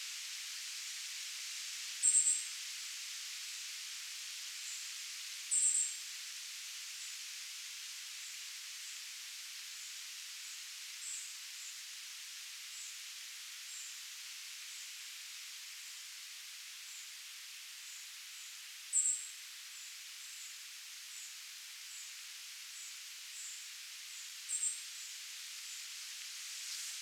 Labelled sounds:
Dark-sided Flycatcher (Muscicapa sibirica)
- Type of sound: call